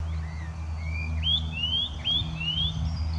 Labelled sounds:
Painted Honeyeater (Grantiella picta)
- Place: Campbell Park, Majura, Australian Capital Territory, Australia
- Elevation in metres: 600
- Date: 2020-10-11 10:27